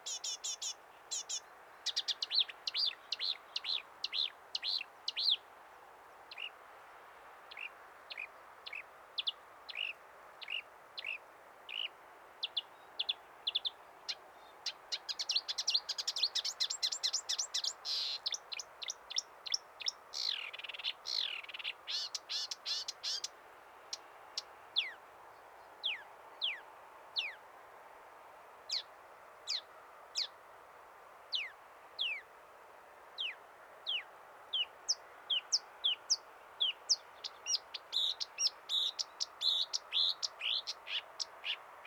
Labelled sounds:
Marsh Warbler (Acrocephalus palustris)
- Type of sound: song